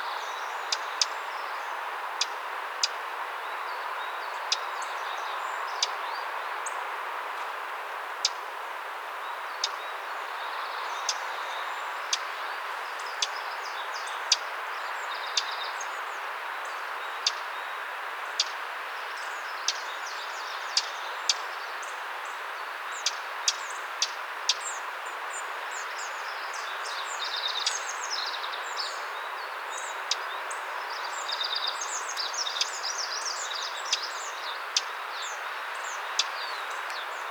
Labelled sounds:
Dusky Warbler (Phylloscopus fuscatus)
- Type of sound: call